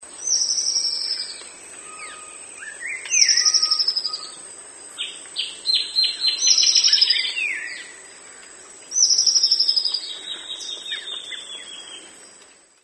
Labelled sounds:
Ornate Stipplethroat (Epinecrophylla ornata)
- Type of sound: song
- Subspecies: hoffmannsi
- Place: Cristalino Jungle Lodge, MT, Brazil
- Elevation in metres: 250
- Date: 2003-12-01 09:31
- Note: Bamboo stand in terra firme forest